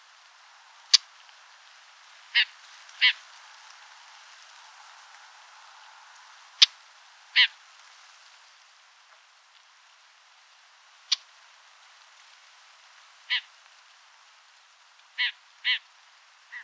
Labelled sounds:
Red-backed Shrike (Lanius collurio)
- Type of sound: call
- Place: Comuna Niculițel, Județul Tulcea, Romania
- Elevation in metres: 60
- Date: 2014-06-24 08:00